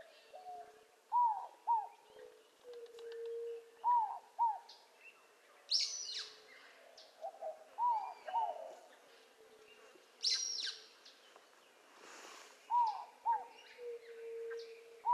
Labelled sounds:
Inca Dove (Columbina inca)